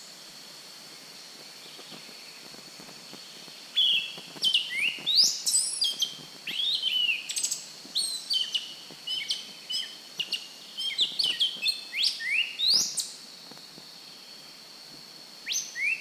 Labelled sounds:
Yellow-legged Thrush (Turdus flavipes)
- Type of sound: song